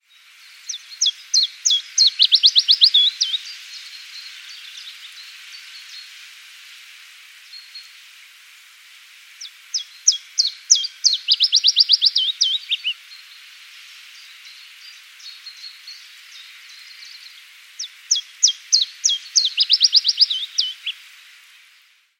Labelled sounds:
Common Chiffchaff (Phylloscopus collybita)
- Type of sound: song
- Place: Verdal Municipality, Verdal, Nord-Trøndelag, Norway
- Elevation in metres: 0
- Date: 2019-04-25 08:30